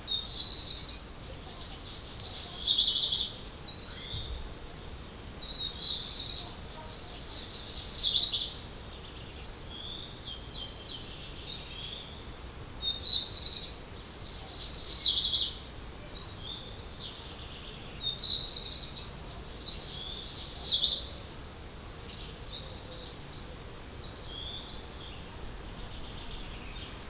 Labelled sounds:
Black Redstart (Phoenicurus ochruros)
- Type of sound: song